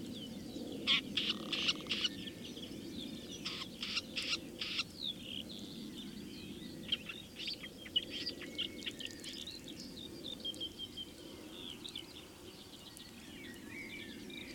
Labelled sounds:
Red-backed Shrike (Lanius collurio)